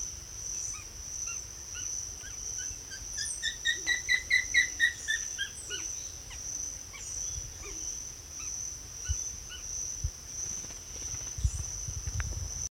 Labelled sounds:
Cocoa Woodcreeper (Xiphorhynchus susurrans)
- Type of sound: song